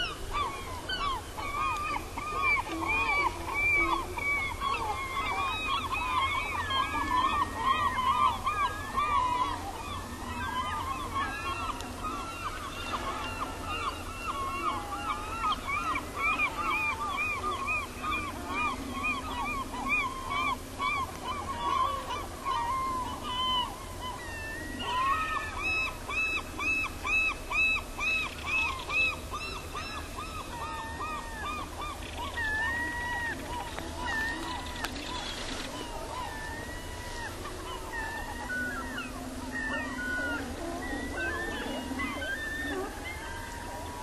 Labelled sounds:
Glaucous-winged Gull (Larus glaucescens)
- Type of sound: call